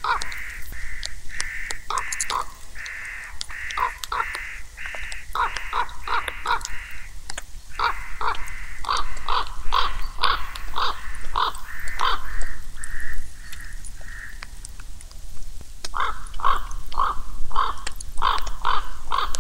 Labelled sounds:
Northern Raven (Corvus corax)
- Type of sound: call